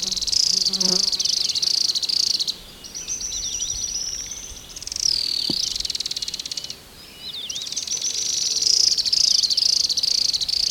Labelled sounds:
Short-billed Canastero (Asthenes baeri)
- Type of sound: dawnsong